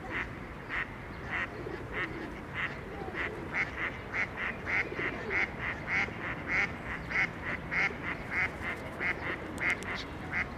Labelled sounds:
Mallard (Anas platyrhynchos)
- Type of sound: call, duet
- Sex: female
- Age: adult
- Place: Wrocław Voivodeship (near Wrocław), Wrocław, Dolnośląskie, Poland
- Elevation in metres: 120
- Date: 2021-03-03 15:52
- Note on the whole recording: Comments: The same individuals in XC627367 Behaviour: Two females calling in duet Background Species: Passer domesticus, Sturnus vulgaris & Columba palumbus f. urbana ZOOM H1n